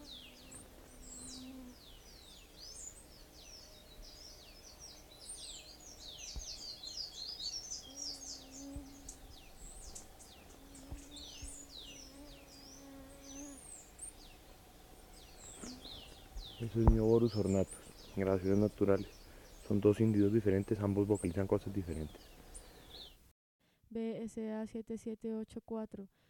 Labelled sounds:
Golden-fronted Whitestart (Myioborus ornatus)